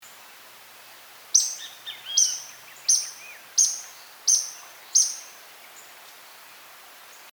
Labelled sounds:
Spotted Tody-Flycatcher (Todirostrum maculatum)
- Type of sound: call
- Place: Rio Teles Pires. Ilha Ariosto, Brazil
- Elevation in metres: 240
- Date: 2018-10-09 10:00
- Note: about 25ft away on edge of gallery forest on river island